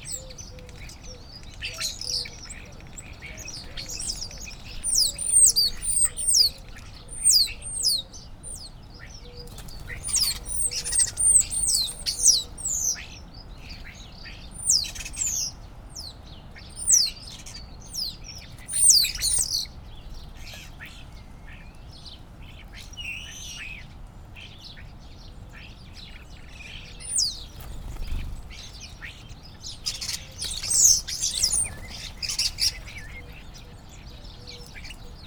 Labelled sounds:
Common Starling (Sturnus vulgaris)